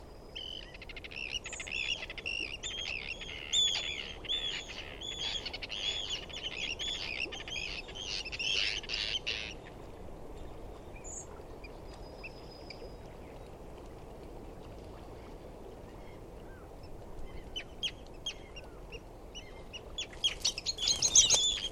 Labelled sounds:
Arctic Tern (Sterna paradisaea)
- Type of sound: call
- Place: Läskär, Torö, Sweden
- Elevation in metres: 0
- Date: 2019-05-14 08:04
- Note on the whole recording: Clearly Sterna hirundo/paradisaea, but which one?